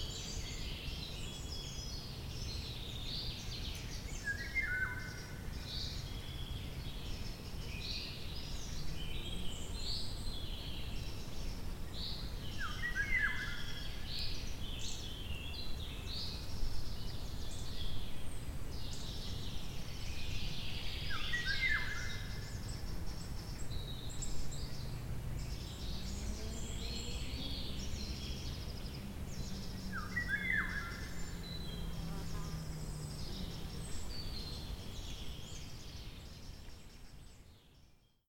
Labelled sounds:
Eurasian Golden Oriole (Oriolus oriolus)
- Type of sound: song